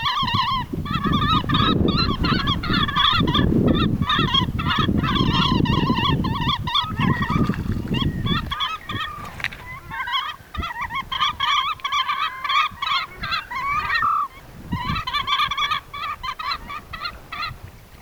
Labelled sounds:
Hooded Grebe (Podiceps gallardoi)
- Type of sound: call